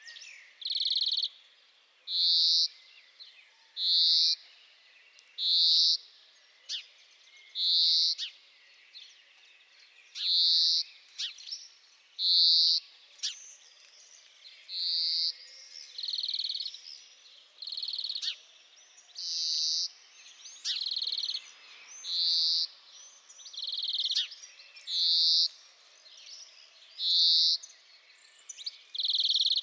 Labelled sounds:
European Greenfinch (Chloris chloris)
- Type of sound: song
- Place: Arrondissement de Rouen (near Rives-en-Seine), Seine-Maritime, Normandie, France
- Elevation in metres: 10
- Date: 2022-05-20 21:40